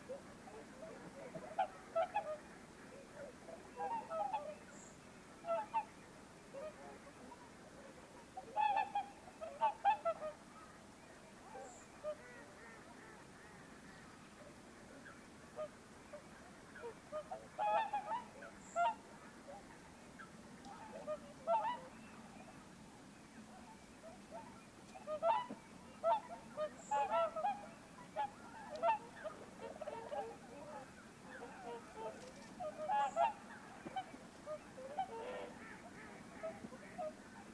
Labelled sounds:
Whooper Swan (Cygnus cygnus)